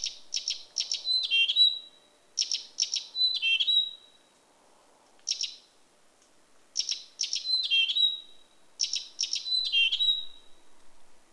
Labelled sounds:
Blyth's Reed Warbler (Acrocephalus dumetorum)